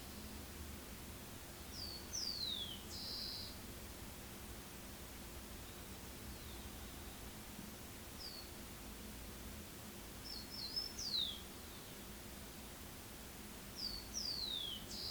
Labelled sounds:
Rufous-collared Sparrow (Zonotrichia capensis)
- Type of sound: song